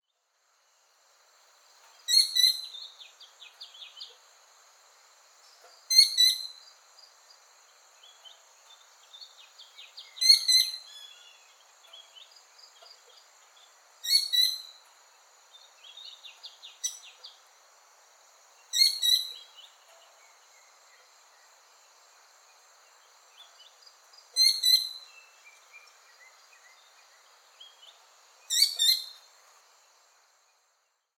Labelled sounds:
Crimson-winged Woodpecker (Picus puniceus)
- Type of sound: call
- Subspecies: observandus
- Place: Gohtong Jaya, Pahang, Malaysia
- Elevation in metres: 950
- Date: 2023-08-17 07:30